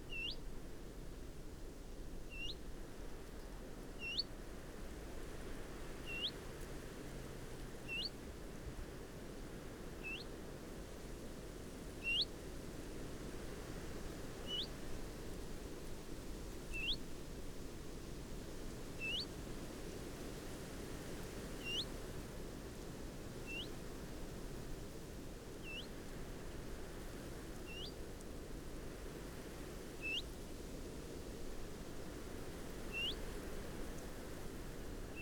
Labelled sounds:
Willow Warbler (Phylloscopus trochilus)
- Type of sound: call